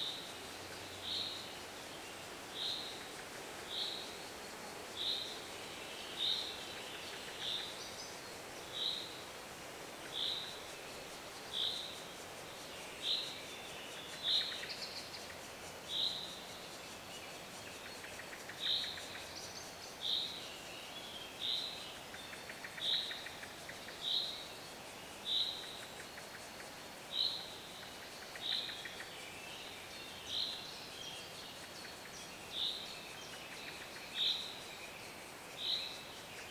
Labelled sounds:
Common Chaffinch (Fringilla coelebs)